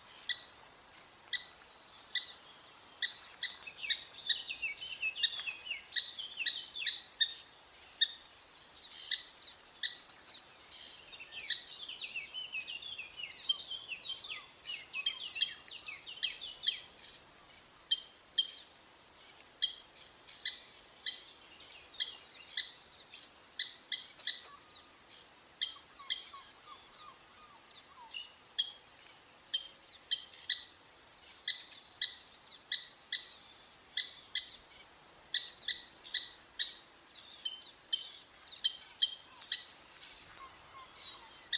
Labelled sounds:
Water Rail (Rallus aquaticus)
- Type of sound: alarm call